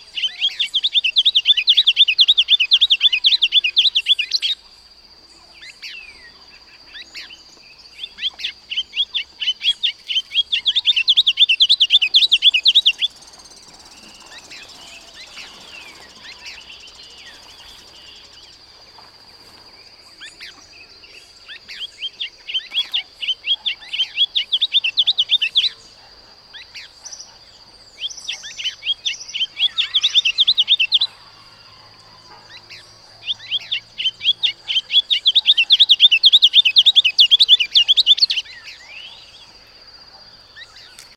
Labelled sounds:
Chiriqui Yellowthroat (Geothlypis chiriquensis)
- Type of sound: song